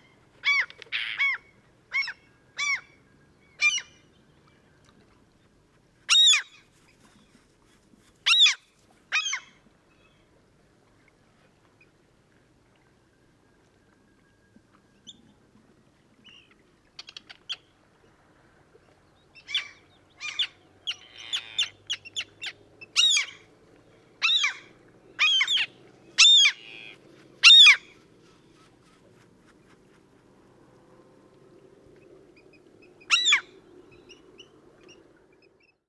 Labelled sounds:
Common Gull (Larus canus)